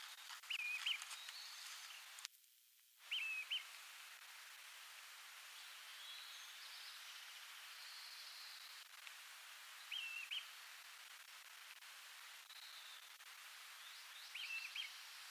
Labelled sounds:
Olive-sided Flycatcher (Contopus cooperi)
- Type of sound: call